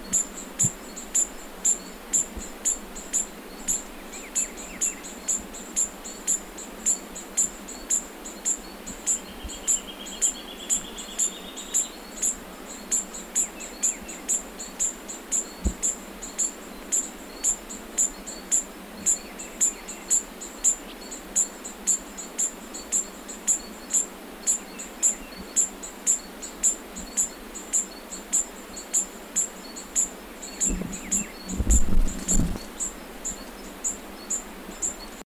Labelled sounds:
Green-crowned Plovercrest (Stephanoxis lalandi)
- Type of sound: song